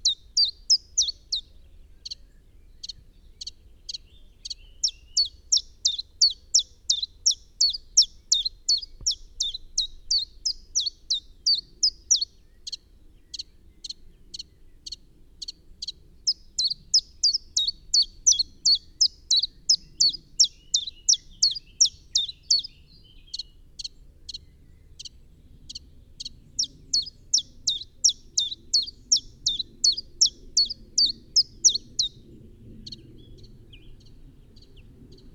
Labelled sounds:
Common Chiffchaff (Phylloscopus collybita)